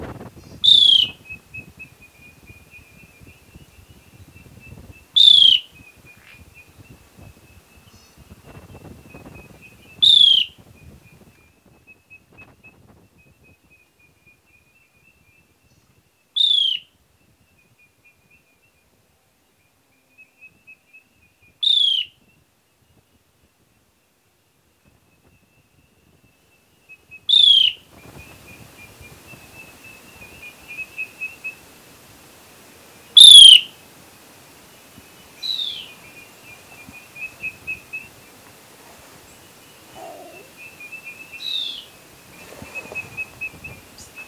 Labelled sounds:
Sierra Nevada Antpitta (Grallaria spatiator)
- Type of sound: song
- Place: Santa Marta, Magdalena, Colombia
- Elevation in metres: 2600
- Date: 2021-11-27 07:00
- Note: Sierra nevada antpitta